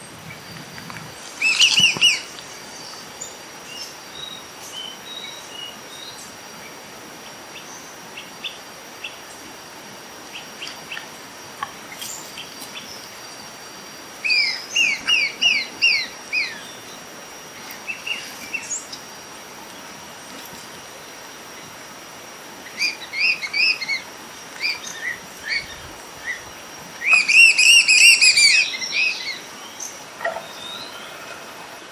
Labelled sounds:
Sibilant Sirystes (Sirystes sibilator)
- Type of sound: song
- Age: adult
- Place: Goiânia, Goiás, Fazenda Lageado, Brazil
- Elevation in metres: 900
- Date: 2021-06-11 9:40